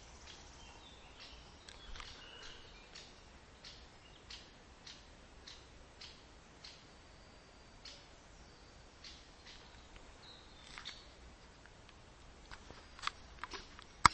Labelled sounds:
Great Spotted Woodpecker (Dendrocopos major)